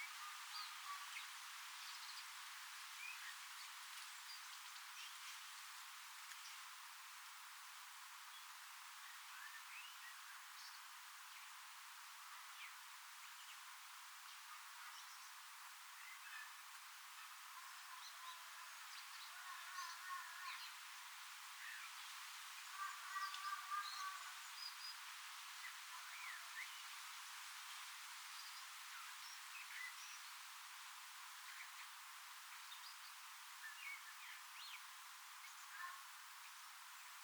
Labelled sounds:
Common Blackbird (Turdus merula)
- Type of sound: song